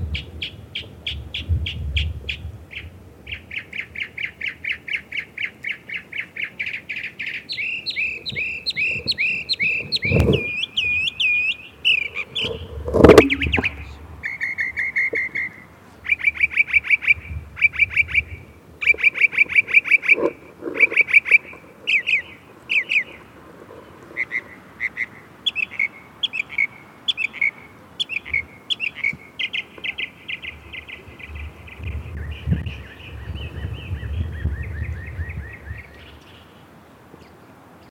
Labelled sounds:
Northern Mockingbird (Mimus polyglottos)
- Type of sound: song